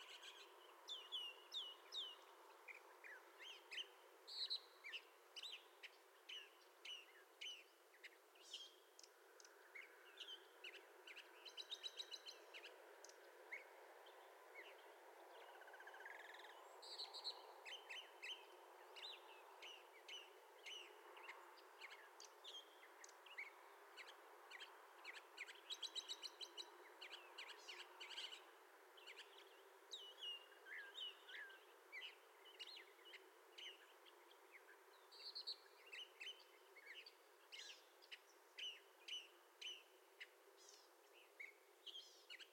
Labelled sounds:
Ocellated Thrasher (Toxostoma ocellatum)
- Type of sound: song